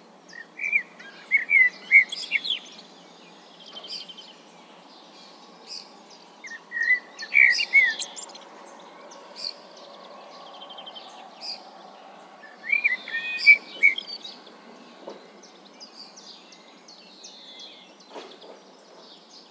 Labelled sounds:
Common Blackbird (Turdus merula)
- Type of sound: song